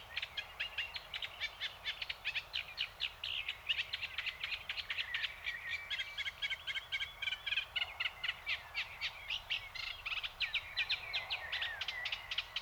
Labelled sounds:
Eurasian Reed Warbler (Acrocephalus scirpaceus)
- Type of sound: song